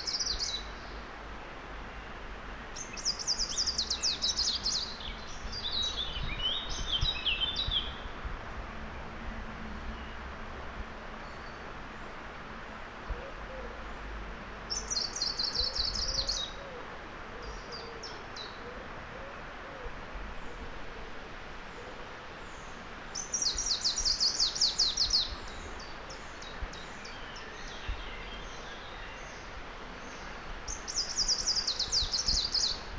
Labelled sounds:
Greenish Warbler (Phylloscopus trochiloides)
- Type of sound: song